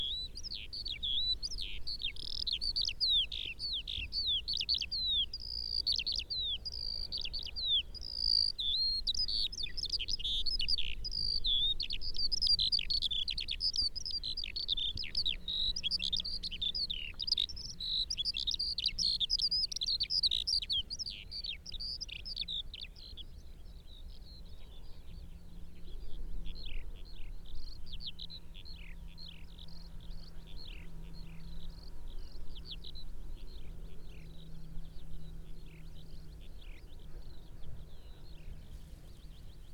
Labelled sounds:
Eurasian Skylark (Alauda arvensis)
- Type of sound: song
- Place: Ryedale District (near West Lutton), North Yorkshire, England, United Kingdom
- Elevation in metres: 120
- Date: 2016-07-01 07:32